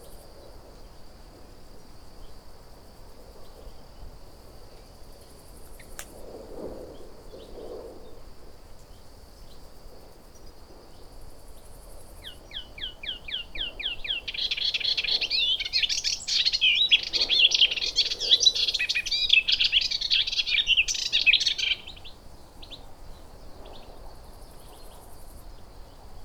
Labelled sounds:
Melodious Warbler (Hippolais polyglotta)
- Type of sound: song